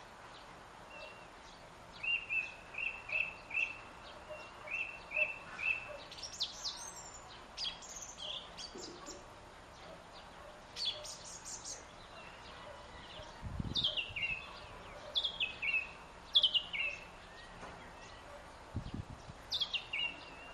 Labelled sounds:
Song Thrush (Turdus philomelos)
- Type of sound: song